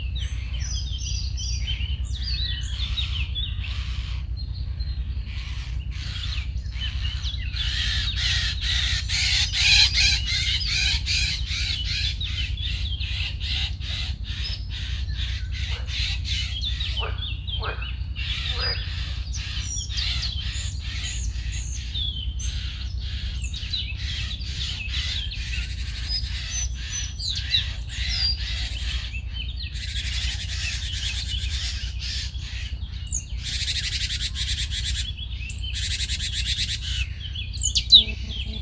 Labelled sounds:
Common Starling (Sturnus vulgaris)
- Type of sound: alarm call
- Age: adult
- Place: Donja Bebrina, Općina Klakar, Brod-Posavina County, Croatia
- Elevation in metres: 80
- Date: 2022-05-11 07:30
- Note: maybe agitated due to my presence; habitat: old willow stand near a pasture